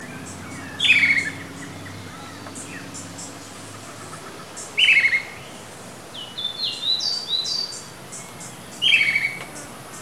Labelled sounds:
Ivory-billed Woodcreeper (Xiphorhynchus flavigaster)
- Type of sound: call
- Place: Gomez Farias area, Tamaulipas, Mexico
- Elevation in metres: 100
- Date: 2000-06-05 09:00
- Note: ID certainty 70%. (Archiv. tape 104 side A track 23 seq. A)